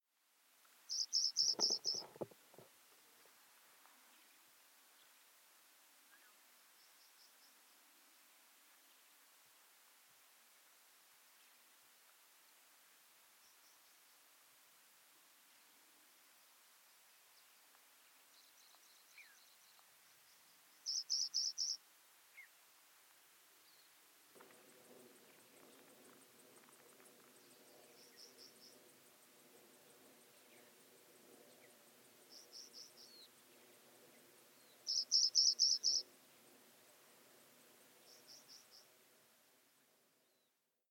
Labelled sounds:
Pallas's Reed Bunting (Emberiza pallasi)
- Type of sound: song
- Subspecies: lydiae
- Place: Sweet Gobi Geolodge, Mongolia
- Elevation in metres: 1400
- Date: 2019-07-24 06:00
- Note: Song of male on bushes in sandy desert closer to Ger Camp. Long pause between song phrases removed. High pass filter at 1kHz/12db applied. Probably - but not definitely - different individual from that featured in XC495883 and XC495884; several territorial males in fairly close proximity in area